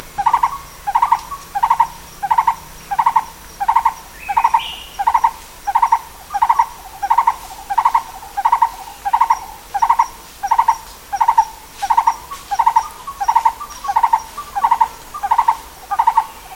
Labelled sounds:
Green-eared Barbet (Psilopogon faiostrictus)
- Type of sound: song
- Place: Nam Kading, Laos
- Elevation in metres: 500
- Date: 2015-02-03 10:00